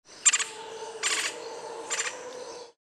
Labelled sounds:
Crimson-crested Woodpecker (Campephilus melanoleucos)
- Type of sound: call
- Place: Fort Sherman - San Lorenzo road, Panama
- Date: 2015-03-06 07:00